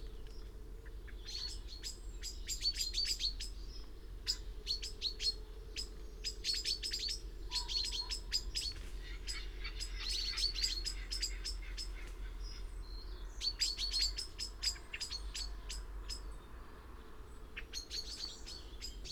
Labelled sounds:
Common Blackbird (Turdus merula)